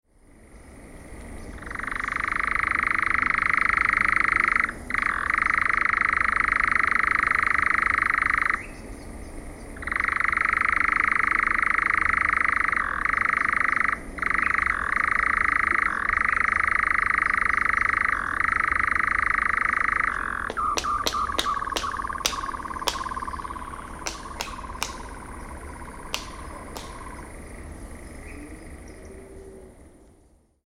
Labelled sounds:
European Nightjar (Caprimulgus europaeus)
- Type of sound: flight call, song
- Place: Punta dos Espiños, Carreirón, Arousa, Galicia, Spain
- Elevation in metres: 0
- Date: 2022-06-13 22:30
- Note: Song ending with loud wing claps